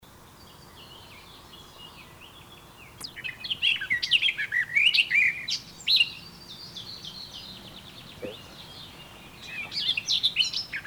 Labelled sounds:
Garden Warbler (Sylvia borin)
- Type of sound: song
- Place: Fairyhill, Denmark
- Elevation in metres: 38
- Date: 2011-05-15 08:30
- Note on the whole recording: Seen